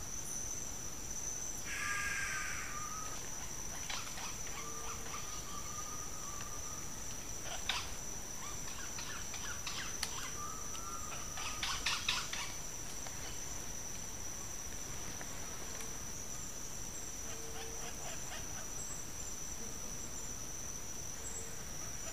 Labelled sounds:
Golden-green Woodpecker (Piculus chrysochloros)
- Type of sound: call, song
- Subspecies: laemostictus
- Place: Mata azul - Mundo Novo, Goiás, Brazil
- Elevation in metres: 280
- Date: 2024-05-01 17:34